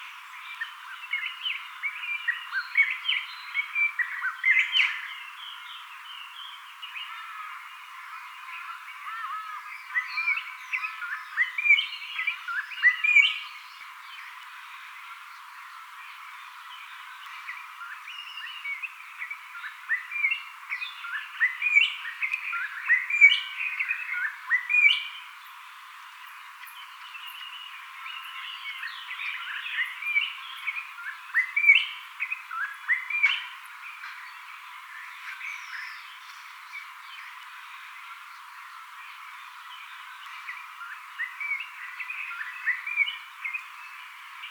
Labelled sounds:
Rüppell's Robin-Chat (Cossypha semirufa)
- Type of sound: song
- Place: Naivasha Town (near Naivasha), Naivasha, Nakuru County, Kenya
- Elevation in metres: 1900
- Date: 2022-04-12 05:30
- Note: recording put together from two separate recordings and some noise between strophes cut out